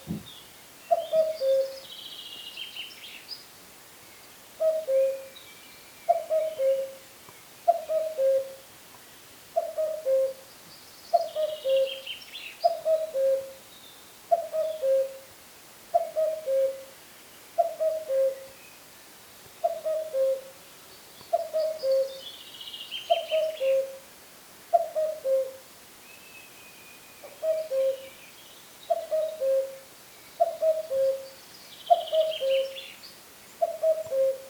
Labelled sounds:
Common Cuckoo (Cuculus canorus)
- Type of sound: song